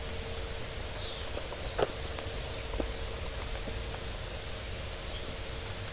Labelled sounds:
Sooty-capped Bush Tanager (Chlorospingus pileatus)
- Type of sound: call
- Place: Bajo Gloria, Genesis II Natural Area, Costa Rica
- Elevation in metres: 2300
- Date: 1992-03-25